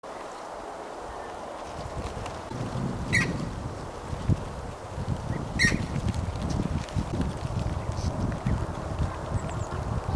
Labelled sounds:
European Green Woodpecker (Picus viridis)
- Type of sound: call
- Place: Cheboksarskiy rayon, Chuvashia, Russian Federation
- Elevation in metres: 80
- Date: 2016-09-17 10:00